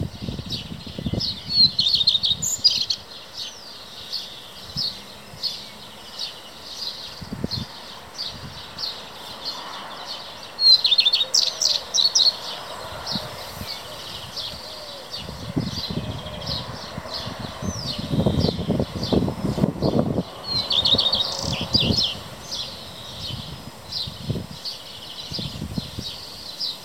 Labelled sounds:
Common Redstart (Phoenicurus phoenicurus)
- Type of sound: song
- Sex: male
- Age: adult
- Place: Chalon-sur-Saône, Saône-et-Loire, Bourgogne-Franche-Comté, France
- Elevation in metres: 190
- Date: 2020-04-14 06:30